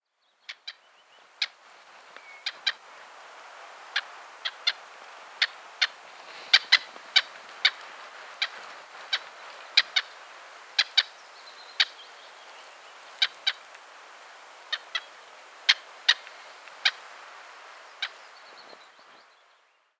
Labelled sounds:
Black-headed Gull (Chroicocephalus ridibundus)
- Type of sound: flight call
- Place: Storsjödeltat, Ljungdalen Jämtland, Sweden
- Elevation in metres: 550
- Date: 2015-06-02 14:00